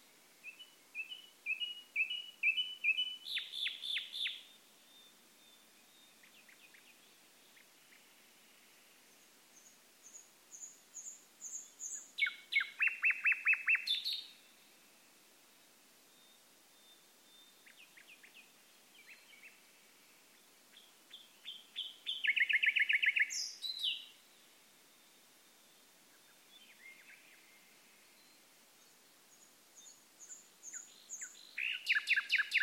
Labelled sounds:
Common Nightingale (Luscinia megarhynchos)
- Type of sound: song